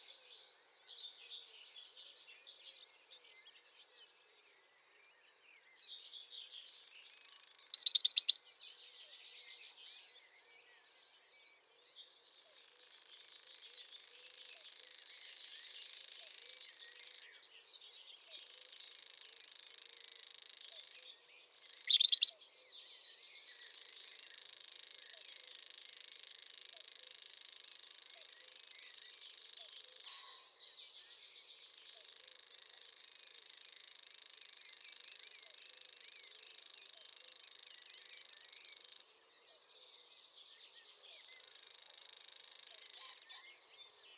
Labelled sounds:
Common Grasshopper Warbler (Locustella naevia)